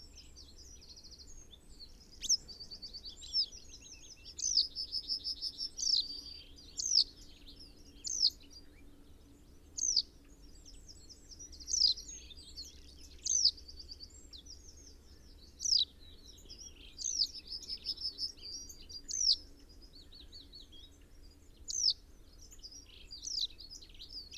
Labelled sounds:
Western Yellow Wagtail (Motacilla flava)